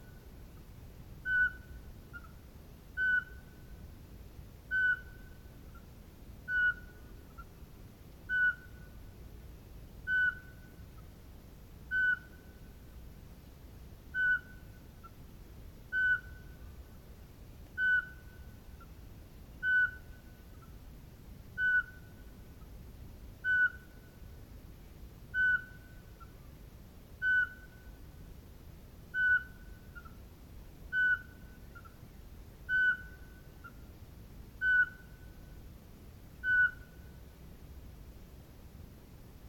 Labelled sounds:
Eurasian Pygmy Owl (Glaucidium passerinum)
- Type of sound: song